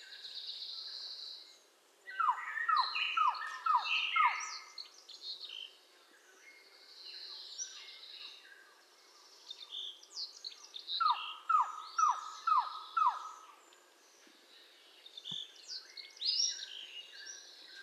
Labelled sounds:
Mountain Trogon (Trogon mexicanus)
- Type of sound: song